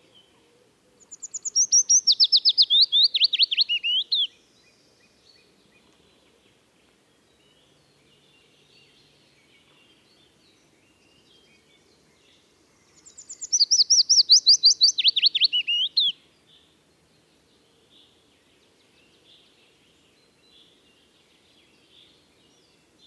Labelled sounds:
Willow Warbler (Phylloscopus trochilus)
- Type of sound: song